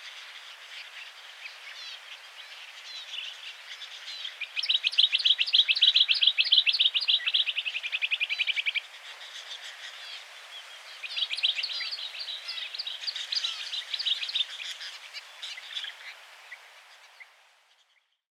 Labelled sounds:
White-winged Triller (Lalage tricolor)
- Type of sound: song